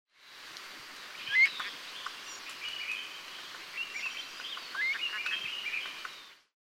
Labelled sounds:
Mountain Hawk-Eagle (Nisaetus nipalensis)
- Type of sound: call
- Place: Mohan area, Corbett NP buffer zone, Uttarakhand, India
- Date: 2019-04-10 17:30
- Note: Call in flight. Two birds soaring